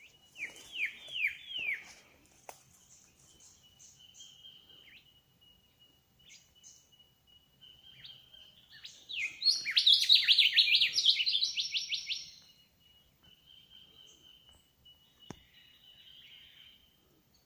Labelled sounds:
Rufous Whistler (Pachycephala rufiventris)
- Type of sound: song